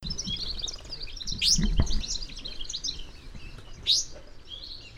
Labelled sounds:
Baglafecht Weaver (Ploceus baglafecht)
- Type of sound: call
- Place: Met station Bandas, Mount Kenya Forest, Wilaya ya Nyeri, Kenya
- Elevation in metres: 3100
- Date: 2022-11-17 08:30